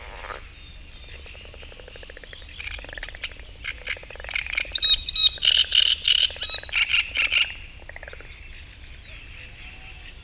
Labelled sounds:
Marsh Frog (Pelophylax ridibundus)
- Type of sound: advertisement call